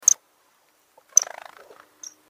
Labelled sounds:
Andean Tit-Spinetail (Leptasthenura andicola)
- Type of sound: call
- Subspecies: certhia
- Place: El Aguila pass, Mérida, Venezuela
- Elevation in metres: 4000
- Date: 2009-02-09